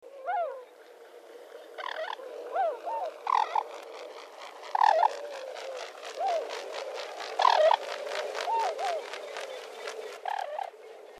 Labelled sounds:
Tundra Swan (Cygnus columbianus)
- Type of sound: call
- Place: Whitesbog, NJ, United States
- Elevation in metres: 5
- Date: 2011-03-14
- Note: birds in flight